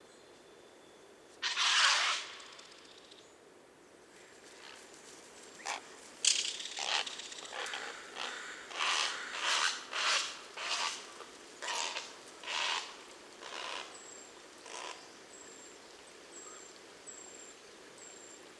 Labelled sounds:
Great Blue Heron (Ardea herodias)
- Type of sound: call
- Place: Vancouver Island, Comox Valley, British Columbia, Canada
- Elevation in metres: 0
- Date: 2003-07-13 07:00
- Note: call from birds flying into creek